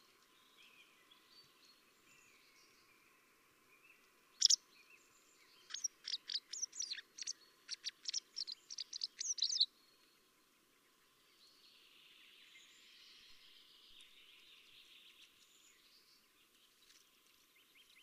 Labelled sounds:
White Wagtail (Motacilla alba)